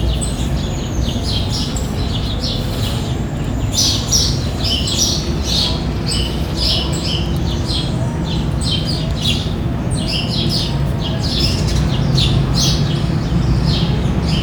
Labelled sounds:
House Sparrow (Passer domesticus)
- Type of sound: call